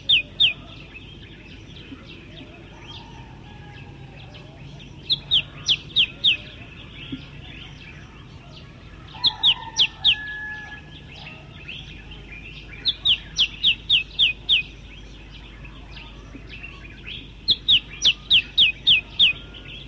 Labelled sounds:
Splendid Sunbird (Cinnyris coccinigastrus)
- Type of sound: song